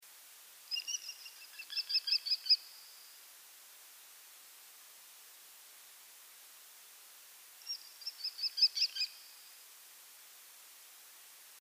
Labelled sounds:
American Kestrel (Falco sparverius)
- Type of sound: call
- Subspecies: peninsularis
- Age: adult
- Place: N of Laguna Manuela, Ensenada, Baja California, Mexico
- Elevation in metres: 0
- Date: 2021-04-22 06:43
- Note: calling as it dove on a Red-tailed Hawk flying through its territory on dunes with tree yuccas